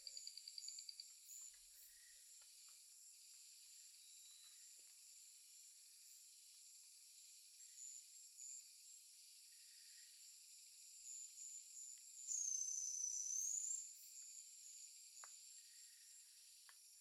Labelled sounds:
Golden-crowned Spadebill (Platyrinchus coronatus)
- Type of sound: song